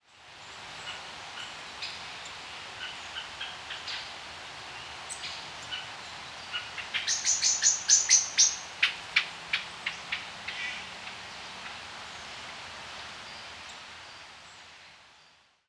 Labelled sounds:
Common Blackbird (Turdus merula)
- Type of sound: call
- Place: Gemeinde Schlins (near Schlins), Feldkirch, Vorarlberg, Austria
- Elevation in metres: 550
- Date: 2021-07-14 09:30